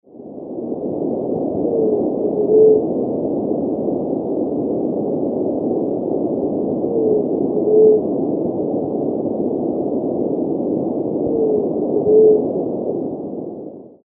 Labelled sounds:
Yungas Dove (Leptotila megalura)
- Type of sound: song
- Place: Las Juntas, Catamarca, Argentina
- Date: 2003-02-25